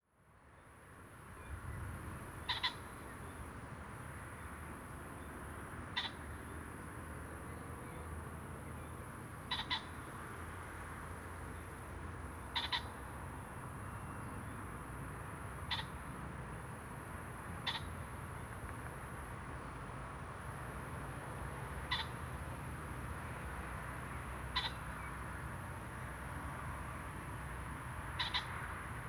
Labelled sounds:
Common Pheasant (Phasianus colchicus)
- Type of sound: call
- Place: Naturpark Stromberg-Heuchelberg, Baden-Württemberg, Germany
- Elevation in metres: 260
- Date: 2022-06-28 17:20
- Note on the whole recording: Hidden in field hedge